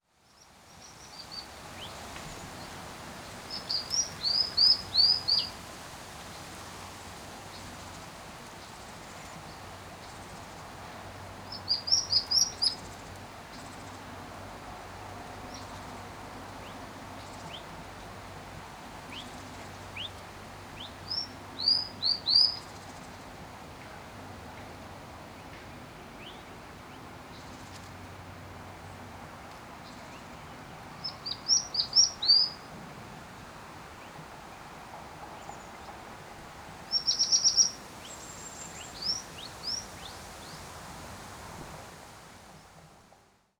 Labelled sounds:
Scarlet Minivet (Pericrocotus speciosus)
- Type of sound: call, song
- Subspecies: fohkiensis
- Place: Haiwan Forest Park, Fengxian, Shanghai, China
- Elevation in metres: 0
- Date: 2022-11-27 13:02